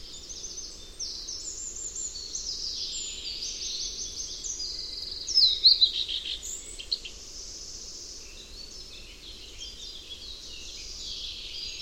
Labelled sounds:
Common Redstart (Phoenicurus phoenicurus)